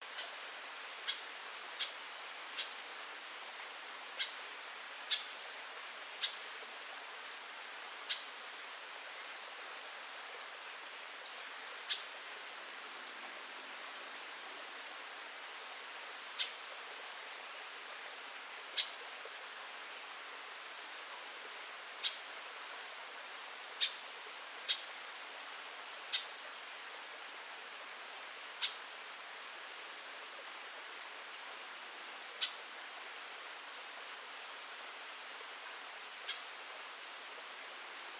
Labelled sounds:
Scarlet-rumped Tanager (Ramphocelus passerinii)
- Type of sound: call
- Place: La Fortuna (near El Castillo), San Ramón, Alajuela Province, Costa Rica
- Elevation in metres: 750
- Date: 2024-01-04 15:00